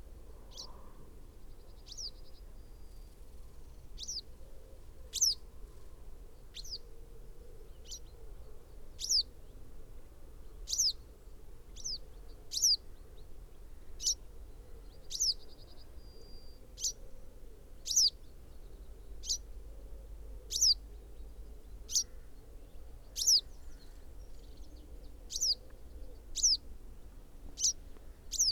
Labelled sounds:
Western Yellow Wagtail (Motacilla flava)